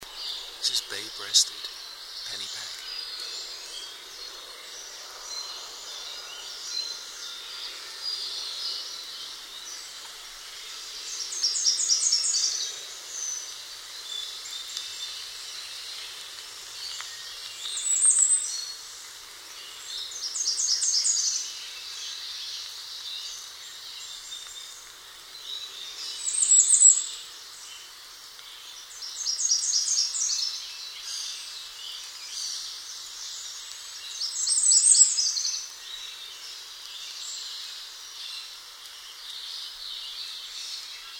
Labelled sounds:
Bay-breasted Warbler (Setophaga castanea)
- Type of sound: song
- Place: Huntingdon Valley, PA, United States
- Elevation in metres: 50
- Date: 2013-05-11 08:00